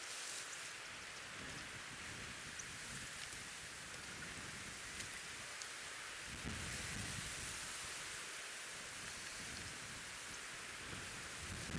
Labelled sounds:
Little Bunting (Emberiza pusilla)
- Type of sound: flight call
- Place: Flamborough Head, East Yorkshire, UK, United Kingdom
- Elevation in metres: 40
- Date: 2020-10-14 09:30
- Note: Flight calls of a bird flushed from long grass. Calls at 0:0.5, 0:2.5 and 0:10.3